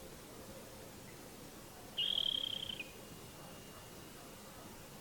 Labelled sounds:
Water Rail (Rallus aquaticus)
- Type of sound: nocturnal flight call
- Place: Arrondissement de Chinon (near Savigné-sur-Lathan), Indre-et-Loire, Centre-Val de Loire, France
- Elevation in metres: 90
- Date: 2023-03-21 02:41